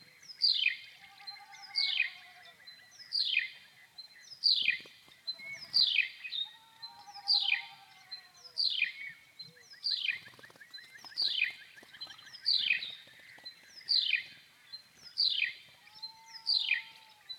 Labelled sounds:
Chirruping Wedgebill (Psophodes cristatus)
- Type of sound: song